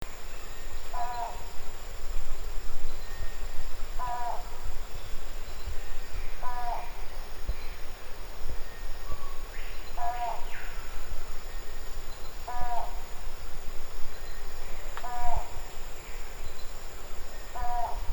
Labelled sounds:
Broad-billed Motmot (Electron platyrhynchum)
- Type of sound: song
- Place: Ramal Seringal Cachoeira, Xapuri, Acre, Brazil
- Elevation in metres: 260
- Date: 2013-06-24 08:30